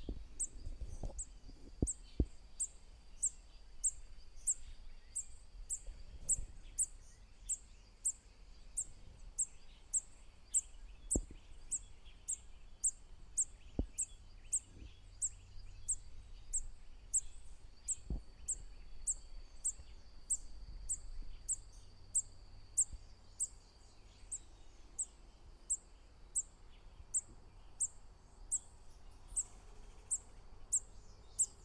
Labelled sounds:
Common Bush Tanager (Chlorospingus flavopectus)
- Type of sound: dawn song